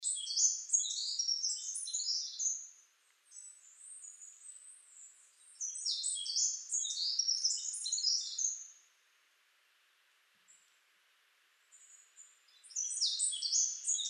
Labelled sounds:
Rufous-browed Wren (Troglodytes rufociliatus)
- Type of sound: song
- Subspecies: rehni
- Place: Campamento El Triunfo, Chiapas, Mexico
- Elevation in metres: 1900
- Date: 2015-03-23 15:15